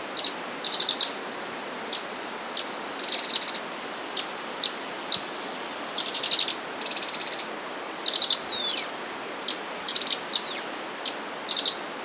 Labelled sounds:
Spot-winged Antbird (Myrmelastes leucostigma)